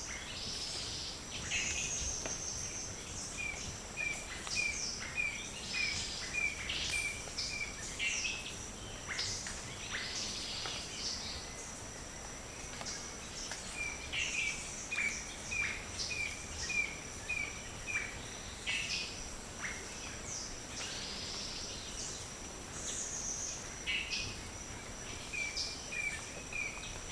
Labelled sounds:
Yellow-throated Antwren (Myrmotherula ambigua)